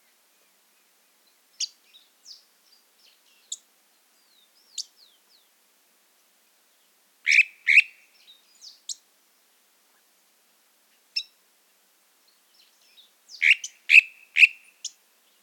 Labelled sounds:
Chalk-browed Mockingbird (Mimus saturninus)
- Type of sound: song